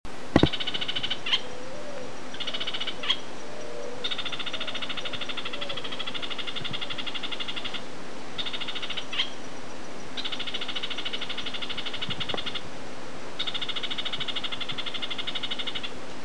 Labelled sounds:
Rufous-capped Spinetail (Synallaxis ruficapilla)
- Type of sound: song
- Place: Parque Estadual Mata dos Godoy, Londrina, Parana, Brazil
- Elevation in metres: 500